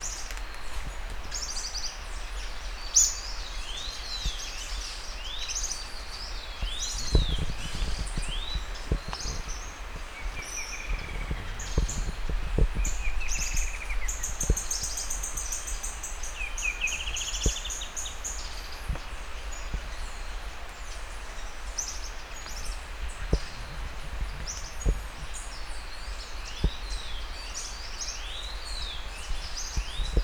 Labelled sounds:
Sao Paulo Tyrannulet (Phylloscartes paulista)
- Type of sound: song
- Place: Tapiraí, São Paulo, Brazil
- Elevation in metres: 440
- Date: 2021-01-22 07:00